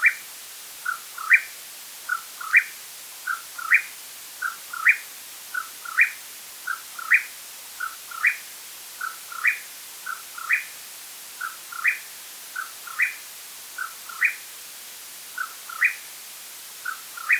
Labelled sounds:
Mexican Whip-poor-will (Antrostomus arizonae)
- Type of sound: song